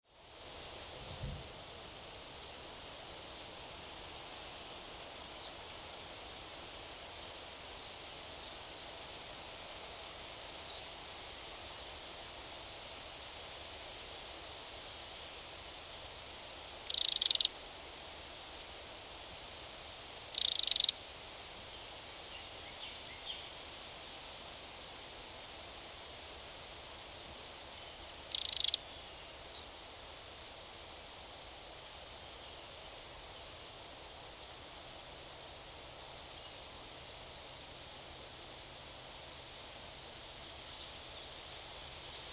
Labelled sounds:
Eurasian Wren (Troglodytes troglodytes)
- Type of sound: begging call
- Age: juvenile
- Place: Piñeiral do Con do Forno, Arousa, Galicia, Spain
- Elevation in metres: 30
- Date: 2022-07-09 09:00
- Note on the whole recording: Two fledging begging